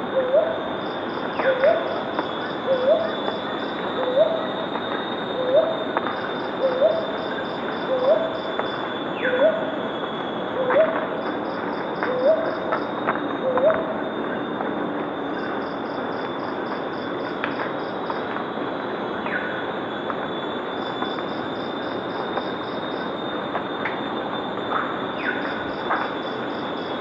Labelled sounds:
Brown Hawk-Owl (Ninox scutulata)
- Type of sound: song